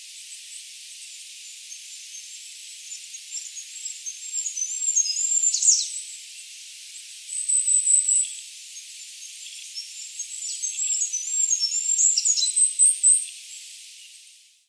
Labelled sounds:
Goldcrest (Regulus regulus)
- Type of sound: song